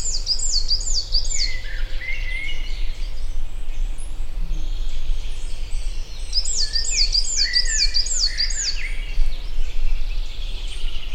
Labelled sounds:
Coal Tit (Periparus ater)
- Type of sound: song